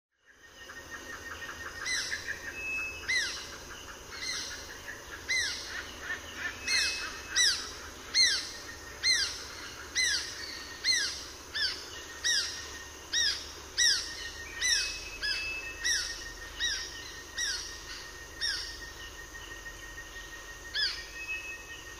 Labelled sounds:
Grey-throated Barbet (Gymnobucco bonapartei)
- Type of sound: call
- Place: Mabira forest, Uganda
- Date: 2022-06-13 09:30